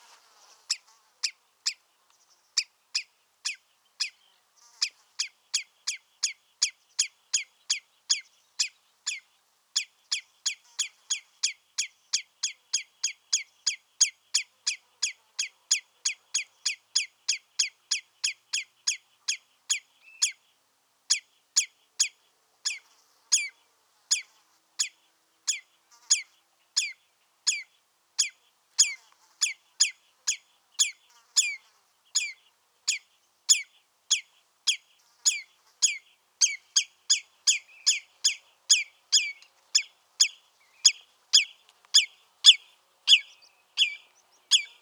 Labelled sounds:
Common Redshank (Tringa totanus)
- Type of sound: alarm call, flight call
- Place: Flatey Island, Iceland
- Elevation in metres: 0
- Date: 2018-07-17 10:00